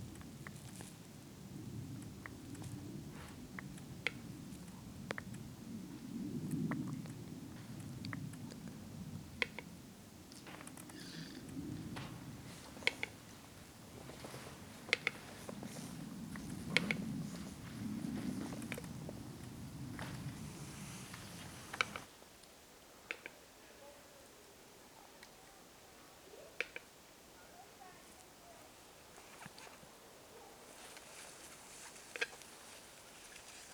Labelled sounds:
Western Capercaillie (Tetrao urogallus)
- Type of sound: song